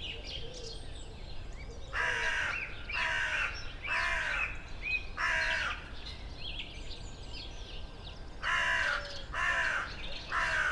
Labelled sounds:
Carrion Crow (Corvus corone)